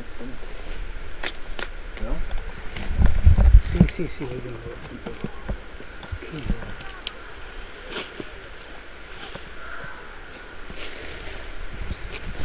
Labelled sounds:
Greater Yellow Finch (Sicalis auriventris)
- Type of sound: song